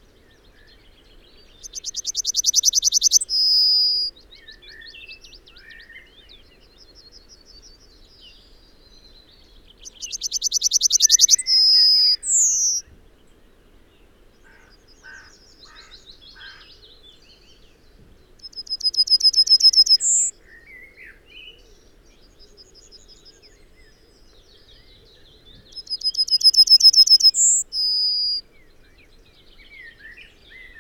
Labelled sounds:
Yellowhammer (Emberiza citrinella)
- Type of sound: song